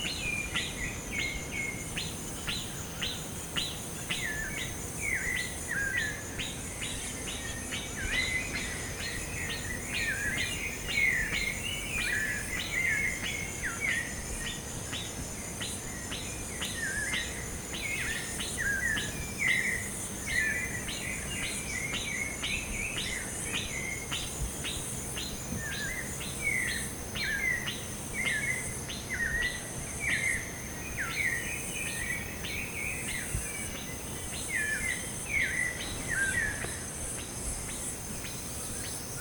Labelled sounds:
Black-fronted Piping Guan (Pipile jacutinga)
- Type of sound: alarm call